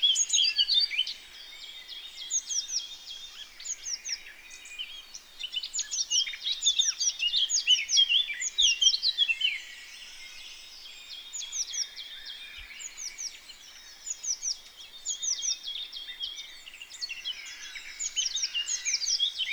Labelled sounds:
Eurasian Blue Tit (Cyanistes caeruleus)